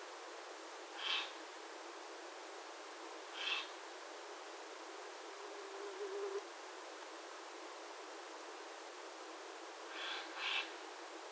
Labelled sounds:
Eurasian Jay (Garrulus glandarius)
- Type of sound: call